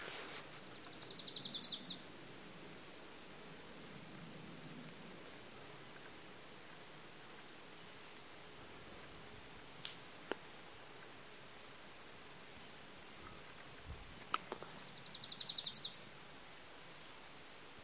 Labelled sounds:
Myrtle Warbler (Setophaga coronata)
- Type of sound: song
- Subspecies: coronata
- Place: Burrillville, Providence County, Rhode Island, United States
- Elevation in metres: 170
- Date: 2014-06-23 13:30
- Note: Recorded with Canon EOS Rebel T3i built-in mic. Cut out a middle section full of noise, actual song frequency was about once every thirty seconds. Habitat: Coniferous forest, lots of Eastern White Pine. Near a wet area. On the fringes of its range, yet still singing away in the middle of June. Bird was singing from mid-height in the trees, maybe 15-20 feet up. Behavior: Foraging and singing. Plumage: Adult Male. Conditions: Partially Cloudy, 80 degrees F, humid, no wind